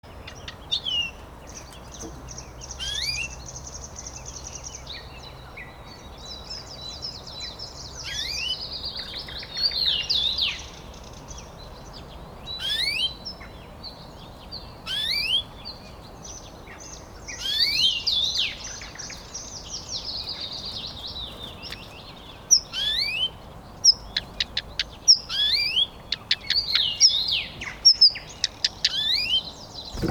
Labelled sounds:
Common Rosefinch (Carpodacus erythrinus)
- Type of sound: call
- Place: Cheboksary, Gorod Cheboksary, Chuvashia, Russian Federation
- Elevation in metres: 150
- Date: 2020-05-18 03:00